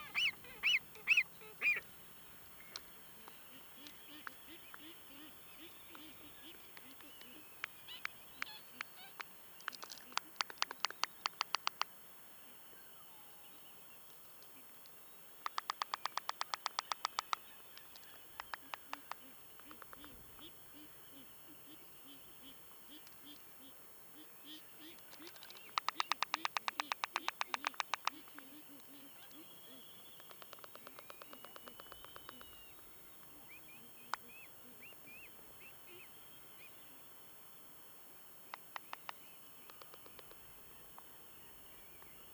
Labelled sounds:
Black-footed Albatross (Phoebastria nigripes)